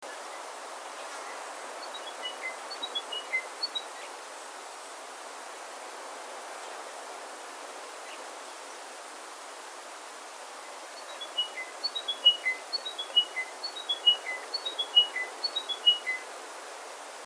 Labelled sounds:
Chiming Wedgebill (Psophodes occidentalis)
- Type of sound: song
- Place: Austin Downs, WA, Australia
- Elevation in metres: 400
- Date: 2009-10-18